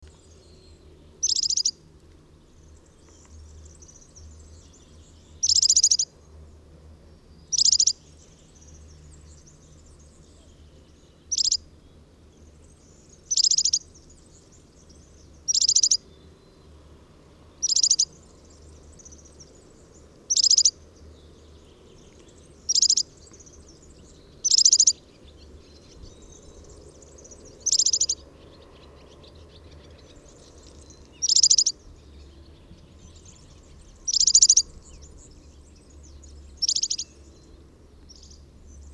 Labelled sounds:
European Serin (Serinus serinus)
- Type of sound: call
- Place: Revest-des-Brousses, Alpes-de-Haute-Provence, Provence-Alpes-Côte d'Azur, France
- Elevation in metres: 650
- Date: 2016-04-12 10:00